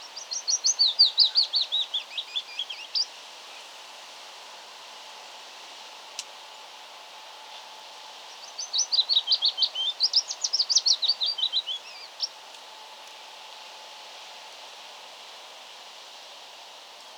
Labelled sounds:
Willow Warbler (Phylloscopus trochilus)
- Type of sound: song